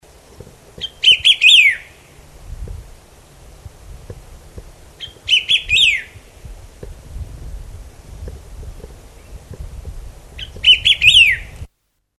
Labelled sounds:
Brown-cheeked Laughingthrush (Trochalopteron henrici)
- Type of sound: call
- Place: Reting Monestary, Xizang, Tibet, China
- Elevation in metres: 4240
- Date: 2005-06-03